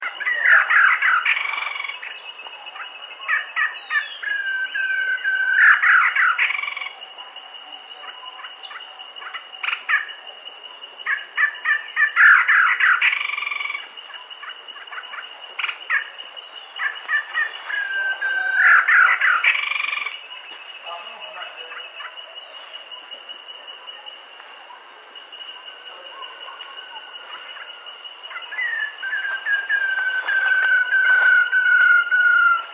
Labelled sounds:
Red-tailed Bristlebill (Bleda syndactylus)
- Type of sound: call
- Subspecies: syndactylus
- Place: Kakum National Park, Ghana
- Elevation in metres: 150
- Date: 2012-03-10 17:08